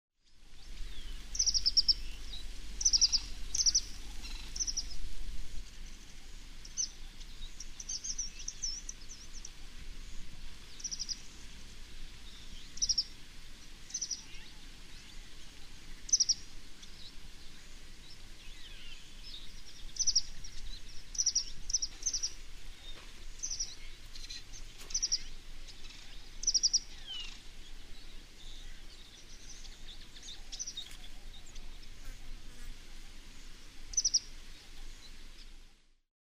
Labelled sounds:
Orange-cheeked Waxbill (Estrilda melpoda)
- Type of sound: call
- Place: Mole National Park, Ghana
- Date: 2022-03-16 07:00